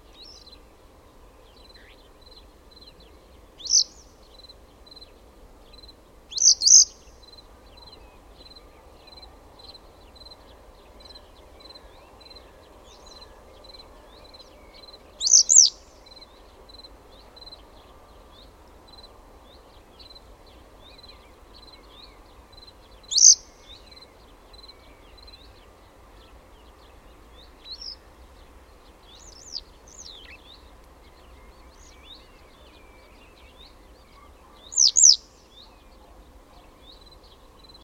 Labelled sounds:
Western Yellow Wagtail (Motacilla flava)
- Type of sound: song